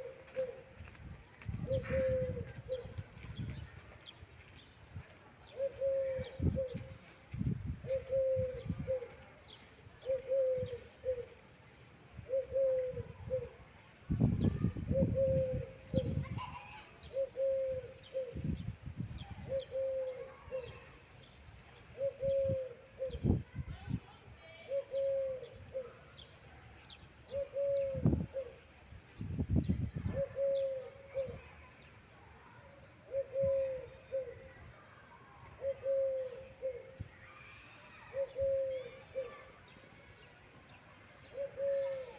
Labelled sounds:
Eurasian Collared Dove (Streptopelia decaocto)
- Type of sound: song